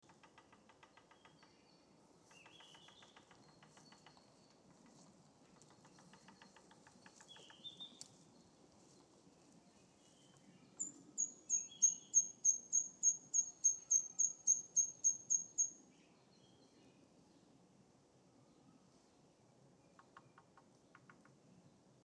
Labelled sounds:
Speckled Piculet (Picumnus innominatus)
- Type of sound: song
- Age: adult
- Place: Shanghai, Shanghai Shi, Haiwan Forest Park, China
- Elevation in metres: 0
- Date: 2021-05-30 08:56
- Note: mating after a while